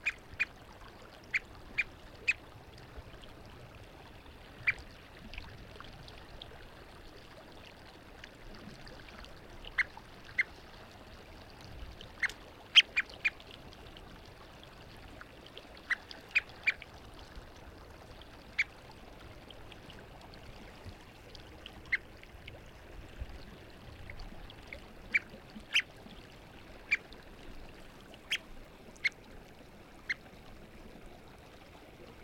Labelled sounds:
Diademed Sandpiper-Plover (Phegornis mitchellii)
- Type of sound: call